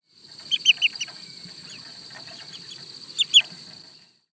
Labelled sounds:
Marsh Sandpiper (Tringa stagnatilis)
- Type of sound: flight call
- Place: Karumba, Carpentaria Shire, Queensland, Australia
- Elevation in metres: 0
- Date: 2022-02-03 08:30